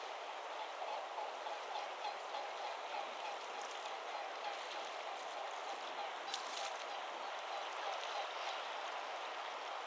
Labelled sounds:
Mute Swan (Cygnus olor)
- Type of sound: wing beats
- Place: Holmögadd, Västerbottens län, Sweden
- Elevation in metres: 0
- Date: 2018-09-09 09:00